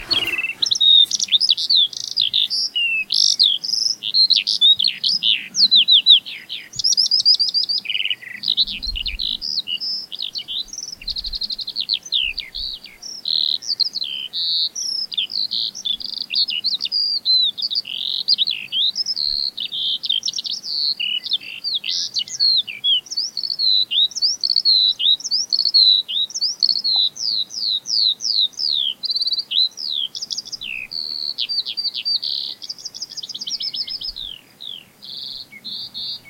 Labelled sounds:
Eurasian Skylark (Alauda arvensis)
- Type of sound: song
- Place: Arrondissement du Blanc (near Saint-Michel-en-Brenne), Indre, Centre-Val de Loire, France
- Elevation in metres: 90
- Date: 2022-05-26 14:00